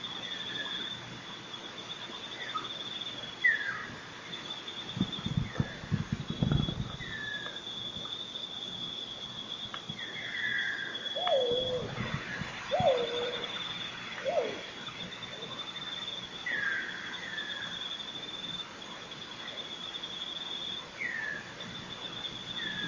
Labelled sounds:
Pauraque (Nyctidromus albicollis)
- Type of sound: calls? song?